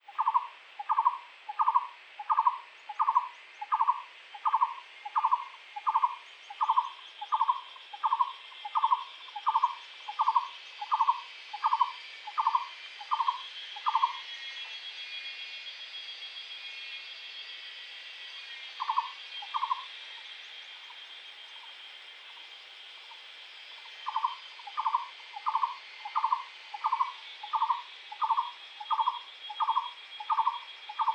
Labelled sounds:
Blue-throated Barbet (Psilopogon asiaticus)
- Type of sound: song
- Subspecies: davisoni
- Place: Nam Kat Yorla Pa (resort area), Oudomxay, Laos
- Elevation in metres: 750
- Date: 2020-06-12 18:00